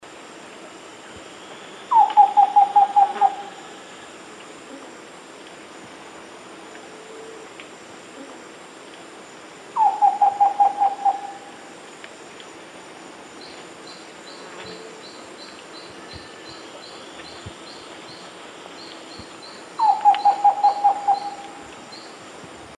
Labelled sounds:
Amazonian Antpitta (Hylopezus berlepschi)
- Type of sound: call
- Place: Rio São Tomé, Parque Nacional do Juruena, Apiacás, Mato Grosso, Brazil
- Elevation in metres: 117
- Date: 2008-03-04 16:00
- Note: DCB 613-7